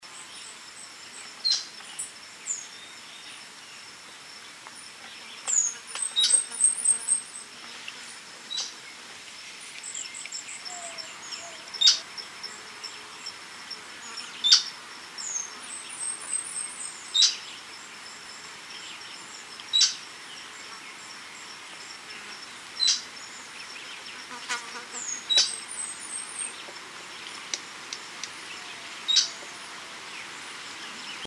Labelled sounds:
Black-bellied Antwren (Formicivora melanogaster)
- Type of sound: call
- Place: Cavernas do Peruaçu National Park, Brazil
- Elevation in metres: 800
- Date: 1999-12-21 08:40